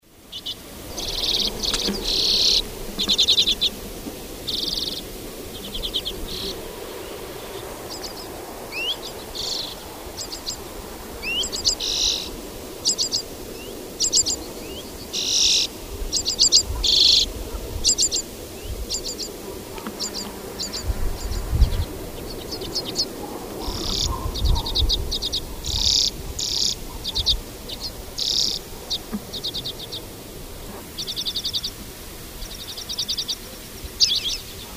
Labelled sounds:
Lesser Redpoll (Acanthis cabaret)
- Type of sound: call, flight call, song
- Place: Vejers Plantage, Oksbøl, Varde Municipality, Region Syddanmark, Denmark
- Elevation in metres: 10
- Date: 2003-07-03 10:00